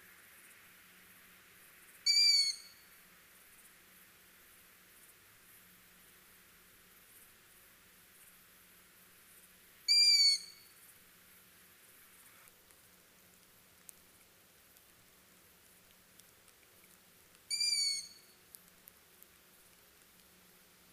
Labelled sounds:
Long-eared Owl (Asio otus)
- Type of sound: call of fledglings